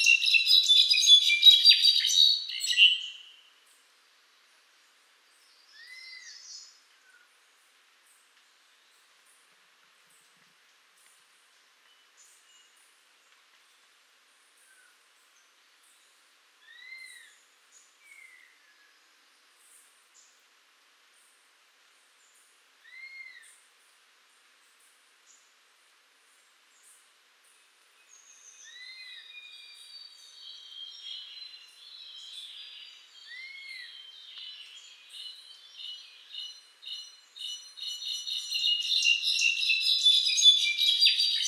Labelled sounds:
Brown-backed Solitaire (Myadestes occidentalis)
- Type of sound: song